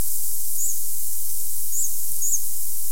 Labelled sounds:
Hawfinch (Coccothraustes coccothraustes)
- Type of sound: song
- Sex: male
- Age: adult
- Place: Étivey, Yonne, Bourgogne-Franche-Comté, France
- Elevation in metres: 280
- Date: 2017-10-02 17:30